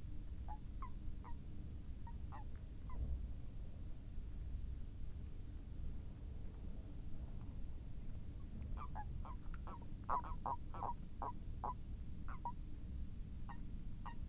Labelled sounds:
Common Toad (Bufo bufo)
- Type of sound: advertisement call